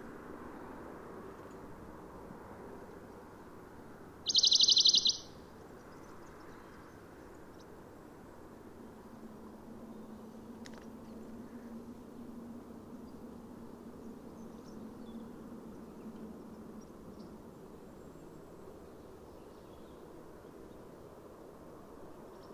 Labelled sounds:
Western Bonelli's Warbler (Phylloscopus bonelli)
- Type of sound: song